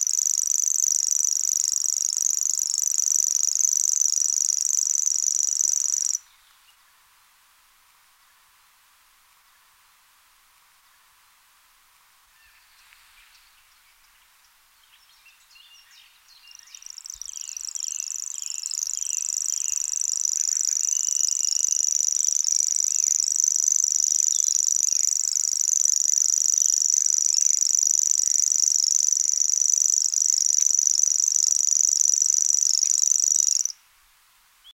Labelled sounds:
Common Grasshopper Warbler (Locustella naevia)
- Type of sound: song